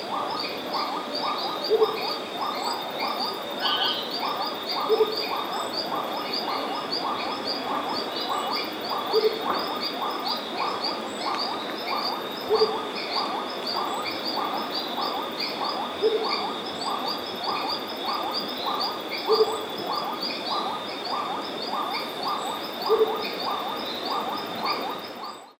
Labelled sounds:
Amazonian Motmot (Momotus momota)
- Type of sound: song